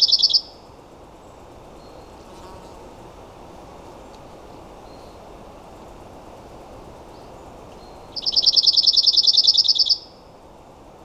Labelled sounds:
Cirl Bunting (Emberiza cirlus)
- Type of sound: song